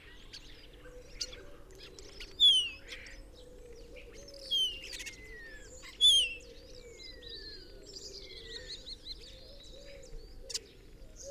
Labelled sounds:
Common Starling (Sturnus vulgaris)
- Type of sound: call
- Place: Ryedale District (near Helperthorpe), North Yorkshire, England, United Kingdom
- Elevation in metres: 80
- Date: 2016-09-11 07:30